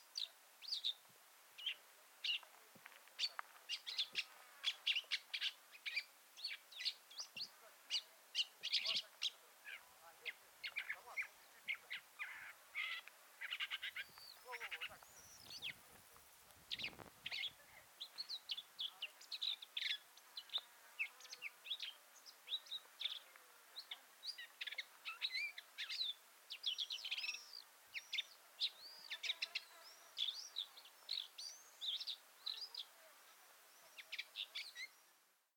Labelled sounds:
Red-tailed Shrike (Lanius phoenicuroides)
- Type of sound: song